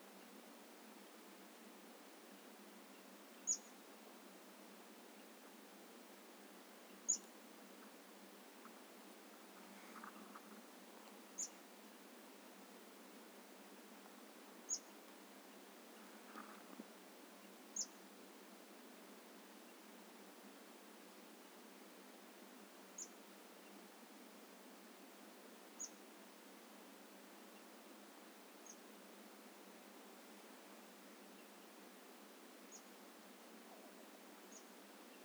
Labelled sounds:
White-browed Spinetail (Hellmayrea gularis)